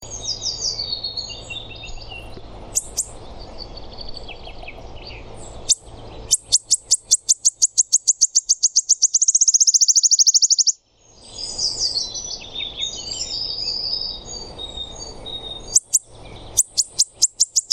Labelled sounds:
Wood Warbler (Phylloscopus sibilatrix)
- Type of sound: song
- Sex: male
- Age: adult
- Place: Mellersta lunden, Ottenby, Sweden
- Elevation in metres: 10
- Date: 2023-05-28 11:07